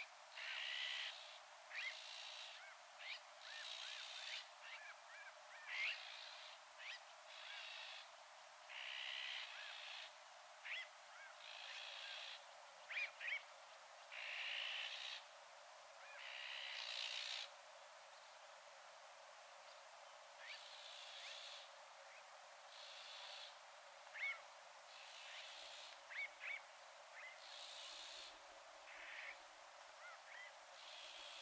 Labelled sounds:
Iberian Magpie (Cyanopica cooki)
- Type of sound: call